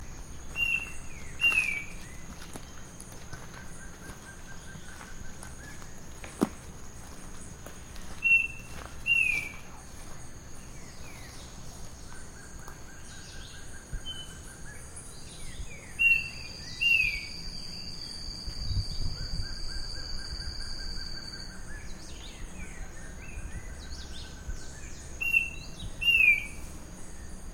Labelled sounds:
Chestnut-backed Antbird (Poliocrania exsul)
- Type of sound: song
- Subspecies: maculifer
- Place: Reserva Buenaventura (eastern access track), Piñas, El Oro, Ecuador
- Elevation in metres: 750
- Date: 2020-02-12 08:22